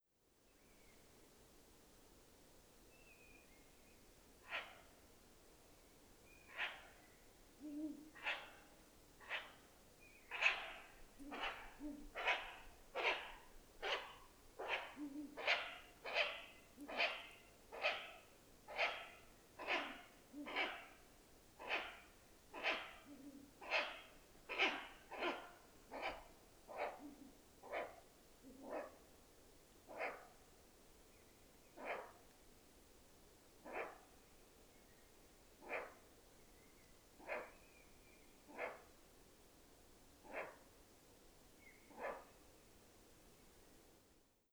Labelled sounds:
Ural Owl (Strix uralensis)
- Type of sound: call, song
- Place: Umeå stad, Västerbottens län, Sweden
- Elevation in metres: 10
- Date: 2019-04-18 04:30